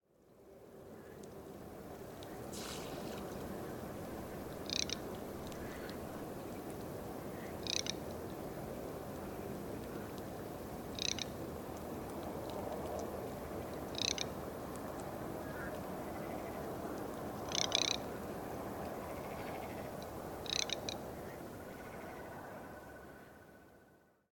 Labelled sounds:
Garganey (Spatula querquedula)
- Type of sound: call
- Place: Sentina Natural Regional Reserve, San Benedetto del Tronto, AP, Italy
- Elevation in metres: 0
- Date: 2022-04-15 04:00
- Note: SNR 35dB (ISO/ITU) Night session with recorder on tripod, landing and calling at a small pond